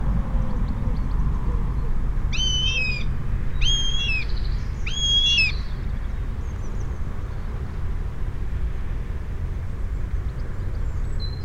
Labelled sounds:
Common Buzzard (Buteo buteo)
- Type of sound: call
- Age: juvenile
- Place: Ireland (near Arklow), Wicklow, County Wicklow, Ireland
- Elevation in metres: 20
- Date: 2021-08-24 12:00